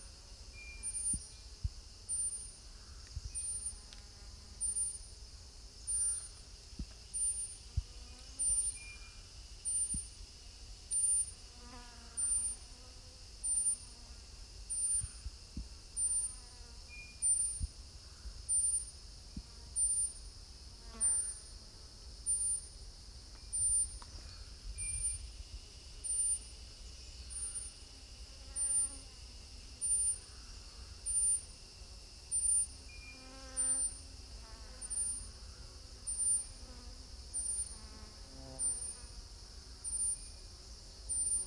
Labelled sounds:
Bornean Stubtail (Urosphena whiteheadi)
- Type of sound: call